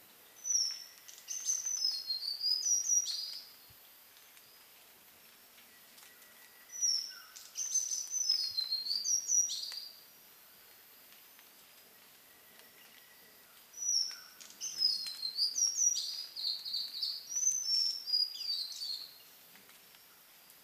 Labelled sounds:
White-gorgeted Flycatcher (Anthipes monileger)
- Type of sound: song